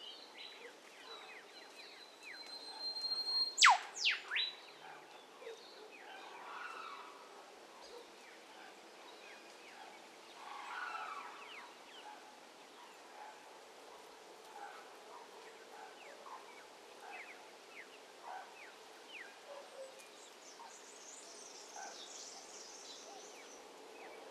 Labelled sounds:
Eastern Whipbird (Psophodes olivaceus)
- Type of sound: song